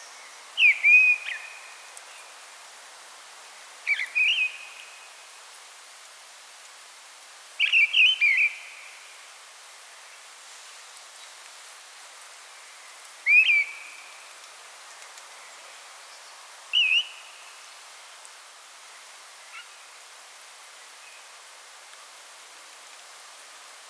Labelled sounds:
Mistle Thrush (Turdus viscivorus)
- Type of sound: song